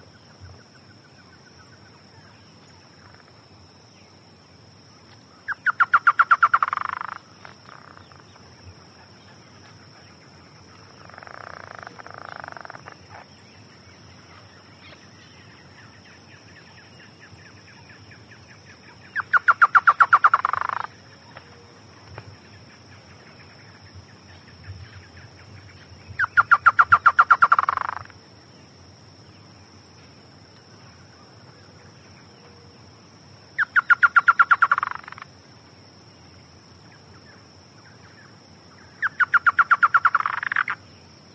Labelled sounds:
Chotoy Spinetail (Schoeniophylax phryganophilus)
- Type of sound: song